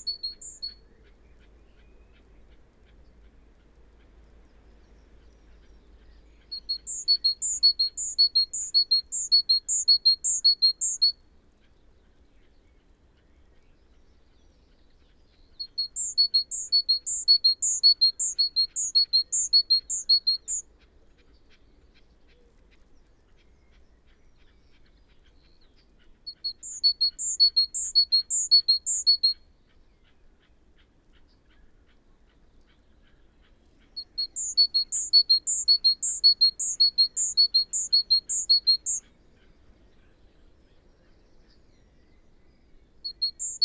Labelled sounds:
Great Tit (Parus major)
- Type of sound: song